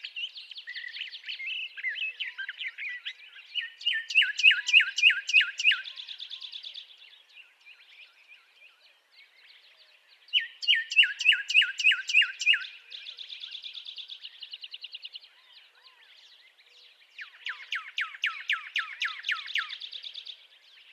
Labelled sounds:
Pyrrhuloxia (Cardinalis sinuatus)
- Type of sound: song